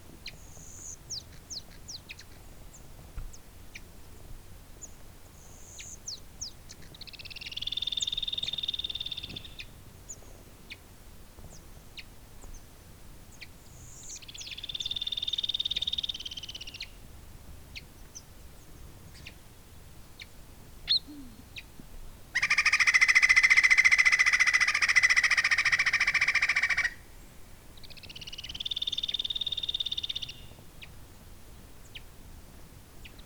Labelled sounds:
Andean Flicker (Colaptes rupicola)
- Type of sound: song